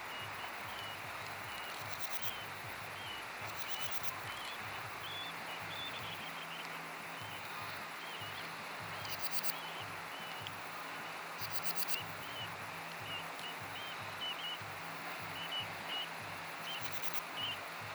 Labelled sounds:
Dunlin (Calidris alpina)